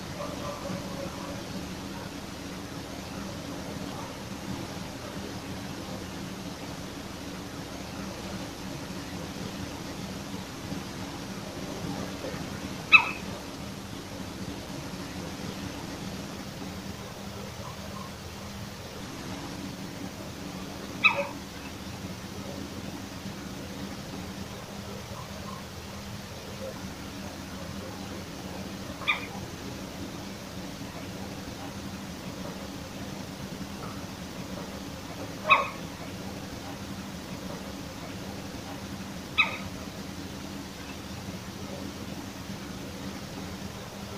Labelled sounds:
Little Owl (Athene noctua)
- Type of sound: call